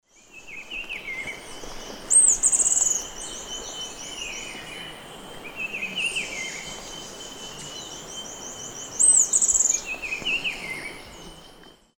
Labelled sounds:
Ashy-headed Tyrannulet (Phyllomyias cinereiceps)
- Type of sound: song
- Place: Napo: Cord. de los Guacamayos (1700-1800 m), Ecuador
- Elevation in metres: 1800